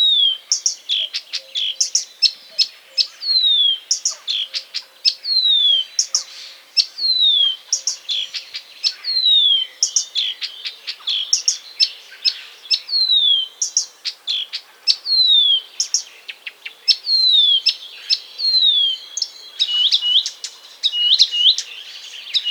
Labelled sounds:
Blyth's Reed Warbler (Acrocephalus dumetorum)
- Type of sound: song